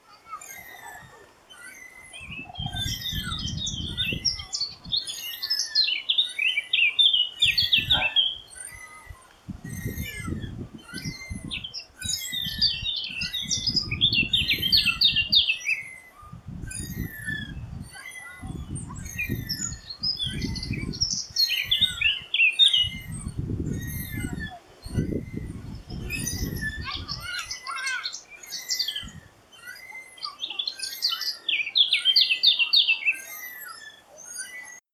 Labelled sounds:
Eurasian Blackcap (Sylvia atricapilla)
- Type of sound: song
- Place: Ischia, Città Metropolitana di Napoli, Campania, Italy
- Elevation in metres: 20
- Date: 2017-06-18 15:34